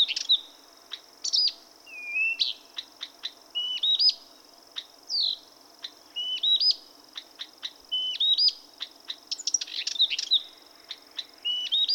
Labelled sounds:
Blyth's Reed Warbler (Acrocephalus dumetorum)